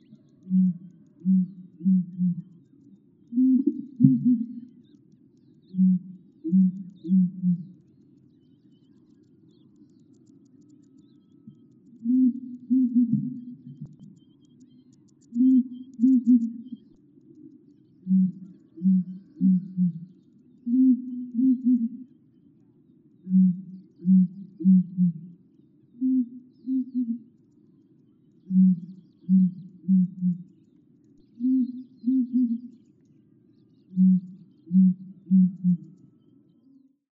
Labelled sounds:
Southern Ground Hornbill (Bucorvus leadbeateri)
- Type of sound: song